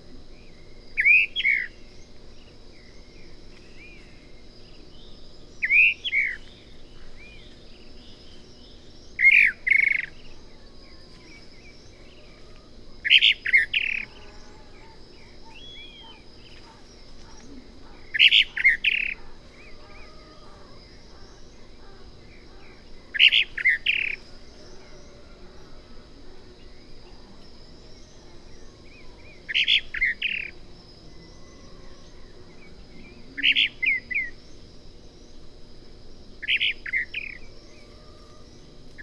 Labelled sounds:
Tropical Mockingbird (Mimus gilvus)
- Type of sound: song